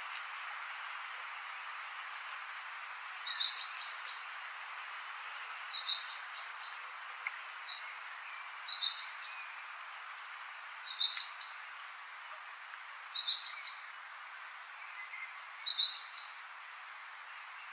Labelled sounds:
Common Chaffinch (Fringilla coelebs)
- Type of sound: call